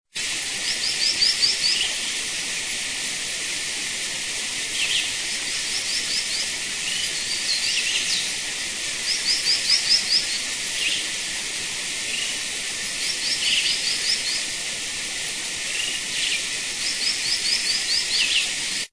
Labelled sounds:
Creamy-bellied Gnatcatcher (Polioptila lactea)
- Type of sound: song
- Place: Ruta 101, Parque Nacional Iguazú, Misiones, Argentina
- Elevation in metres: 220
- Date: 2005-11-10